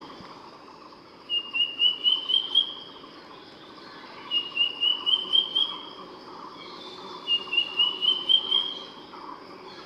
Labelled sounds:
Square-tailed Drongo-Cuckoo (Surniculus lugubris)
- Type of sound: song
- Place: Nabang-Xima trail, Nabang, Dehong, Yunnan, China
- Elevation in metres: 420
- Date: 2014-04-22 09:30
- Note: ID based on range